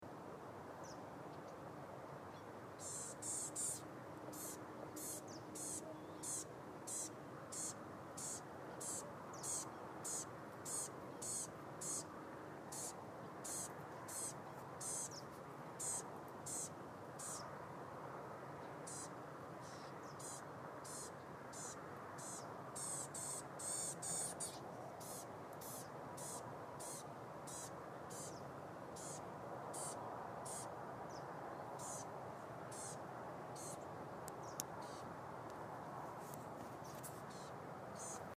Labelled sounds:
Black-tailed Gnatcatcher (Polioptila melanura)
- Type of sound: begging call
- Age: juvenile
- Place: Yuma East Wetlands, Yuma, Arizona, United States
- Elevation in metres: 40
- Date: 2016-04-27 07:30
- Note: This was a combination of 3 dependent juveniles begging for food as their parents foraged nearby. I was about 7-8' away